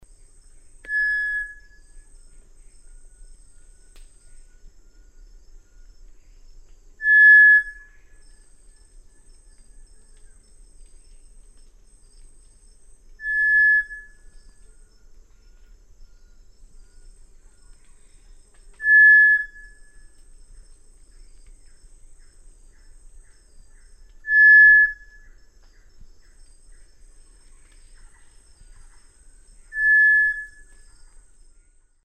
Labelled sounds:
Cinereous Tinamou (Crypturellus cinereus)
- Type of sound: song
- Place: Cristalino Jungle Lodge, MT, Brazil
- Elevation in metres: 250
- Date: 2003-11-30 09:20